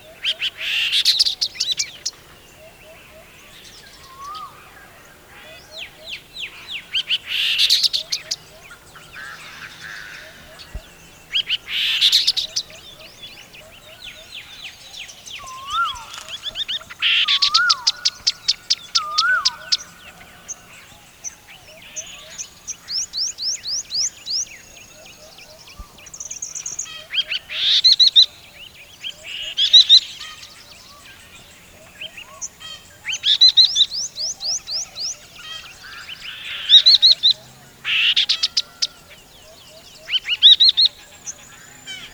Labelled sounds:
Chestnut-capped Babbler (Timalia pileata)
- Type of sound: subsong